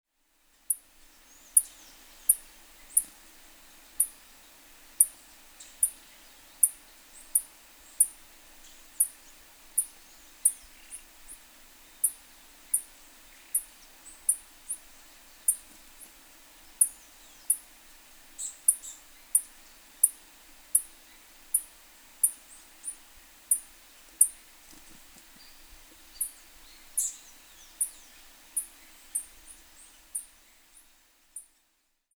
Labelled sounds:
Half-collared Sparrow (Arremon semitorquatus)
- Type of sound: chamado
- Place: Trilha dos 3 Picos - Início, Brazil
- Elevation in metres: 1080
- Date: 2019-06-16 09:40